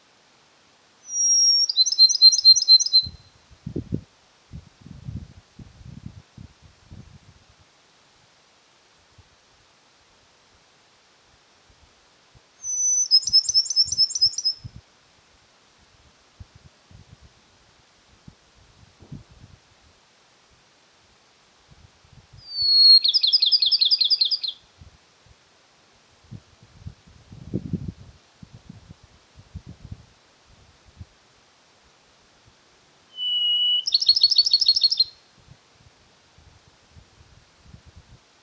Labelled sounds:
Bachman's Sparrow (Peucaea aestivalis)
- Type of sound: song
- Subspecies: aestivalis
- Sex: male
- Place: Hal Scott Regional Preserve, Orlando, Orange County, Florida, United States
- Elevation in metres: 20
- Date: 2017-03-28 10:30
- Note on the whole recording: Natural vocalizations Recorded using Nokia Lumia 635 with Audio Recorder HiFi app; edited with Audacity: high-pass filter, noise reduction, and volume amplification Open long-leaf pine and saw palmetto habitat, clear skies, approx. 30°C